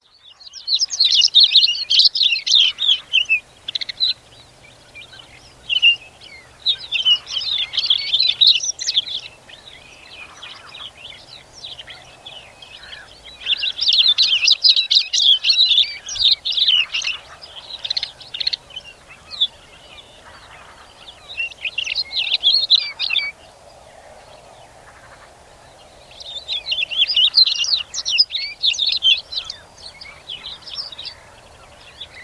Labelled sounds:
Lapland Longspur (Calcarius lapponicus)
- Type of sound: song
- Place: Piesjänkä, Utsjoki, Lapland, Finland
- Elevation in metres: 340
- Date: 2009-06-30 07:00